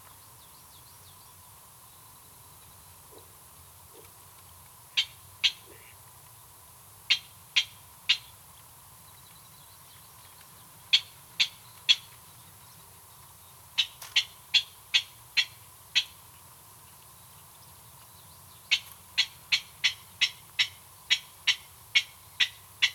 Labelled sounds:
Ridgway's Rail (Rallus obsoletus)
- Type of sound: song